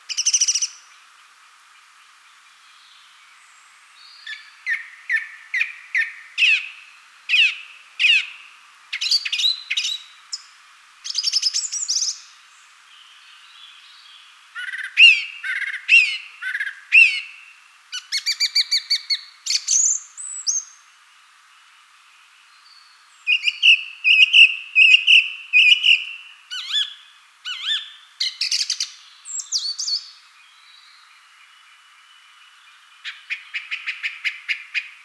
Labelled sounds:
Song Thrush (Turdus philomelos)
- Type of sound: song